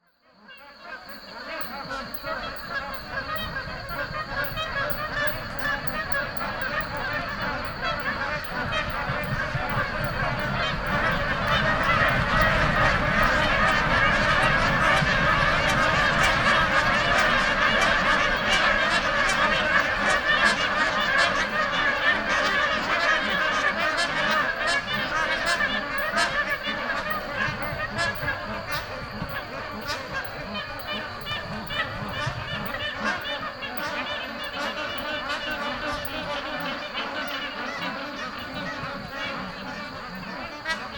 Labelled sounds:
Magpie Goose (Anseranas semipalmata)
- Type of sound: call
- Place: Chong Swamp, Oyala-Thumutang NP, Queensland, Australia
- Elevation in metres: 70
- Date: 2018-08-30 03:30
- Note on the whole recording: Large flock calling at night